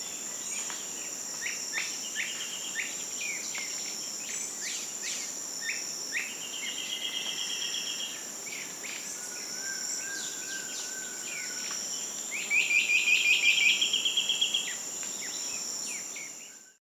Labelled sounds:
Cinereous Antshrike (Thamnomanes caesius)
- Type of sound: call